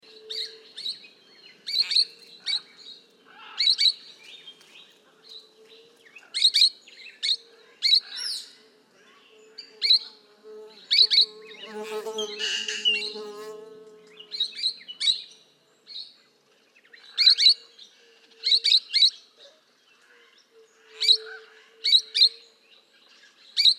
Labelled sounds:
Mexican Parrotlet (Forpus cyanopygius)
- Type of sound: call
- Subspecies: cyanopygius
- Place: Panuco Road, Sinaloa, Mexico
- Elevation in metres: 600
- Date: 2019-04-19 07:10
- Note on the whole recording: calls of a single, perched bird, then flock calls; also as F. c. pallidus